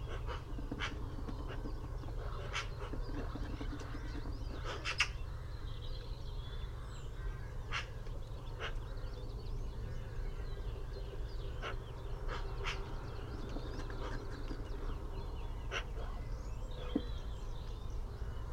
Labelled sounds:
Eurasian Magpie (Pica pica)
- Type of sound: call